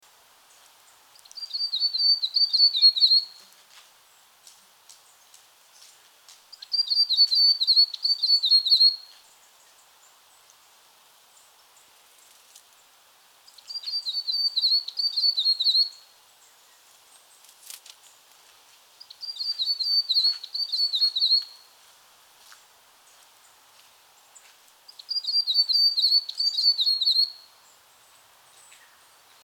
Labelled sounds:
Scarlet Robin (Petroica boodang)
- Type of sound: song
- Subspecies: boodang
- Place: Anglesea Heath, Surf Coast Shire, Victoria, Australia
- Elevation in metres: 70
- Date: 2015-10-16 11:16